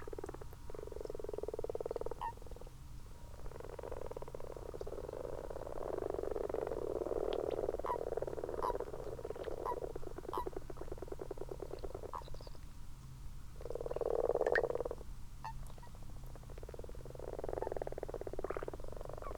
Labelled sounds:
Common Frog (Rana temporaria)
- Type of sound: advertisement call